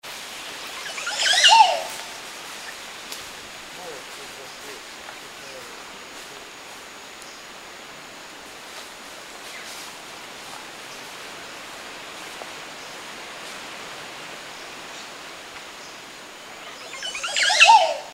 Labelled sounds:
Montezuma Oropendola (Psarocolius montezuma)
- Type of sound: song
- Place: Tikal National Park, Peten, Guatemala
- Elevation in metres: 240
- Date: 2013-03-10 19:00
- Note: Single bird seen at the edge of a tree swaying in the breeze at Mundo Perdido